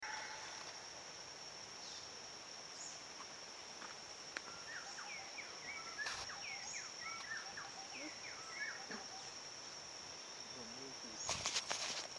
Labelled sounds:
Black-bellied Wren (Pheugopedius fasciatoventris)
- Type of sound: song
- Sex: male
- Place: Chaparral, Tolima, Colombia
- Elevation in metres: 900
- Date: 2017-04-12 16:30